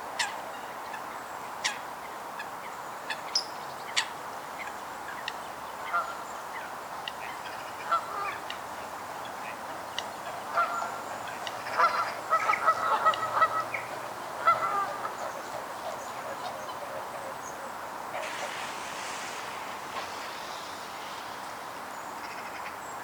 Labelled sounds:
Mute Swan (Cygnus olor)
- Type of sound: call